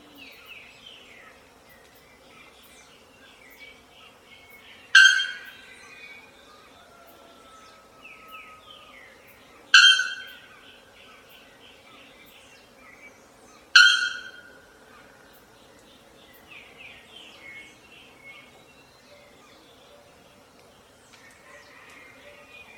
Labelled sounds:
Bare-throated Bellbird (Procnias nudicollis)
- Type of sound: song